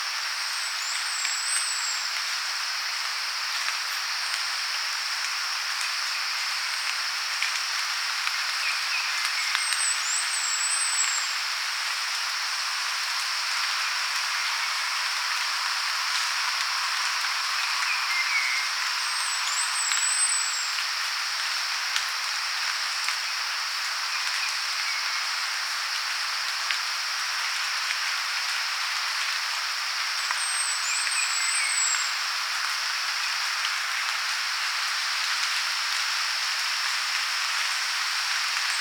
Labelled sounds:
Bicol Ground Warbler (Robsonius sorsogonensis)
- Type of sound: song
- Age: adult
- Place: Santa Maria (near Real), Quezon, Calabarzon, Philippines
- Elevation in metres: 700
- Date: 2023-07-26 15:19
- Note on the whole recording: Same individual as XC824710